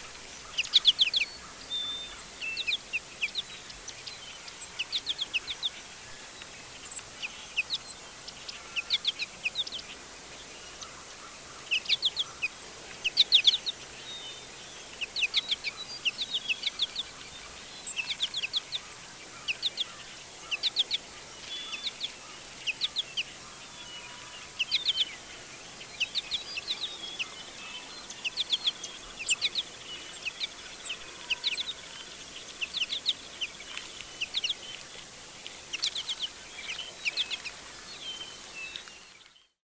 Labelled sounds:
American Goldfinch (Spinus tristis)
- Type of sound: call